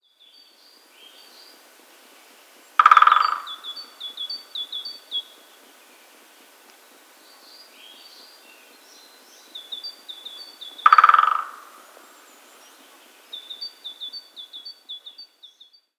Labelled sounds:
Great Spotted Woodpecker (Dendrocopos major)
- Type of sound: drumming
- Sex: male
- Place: Ruotila, Kouvola, Kymenlaakso, Finland
- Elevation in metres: 40
- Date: 2017-05-13 10:02